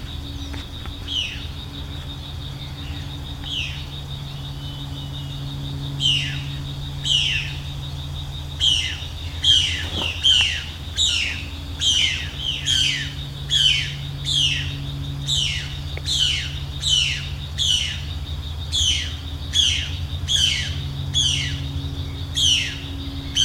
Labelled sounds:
Violaceous Jay (Cyanocorax violaceus)
- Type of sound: song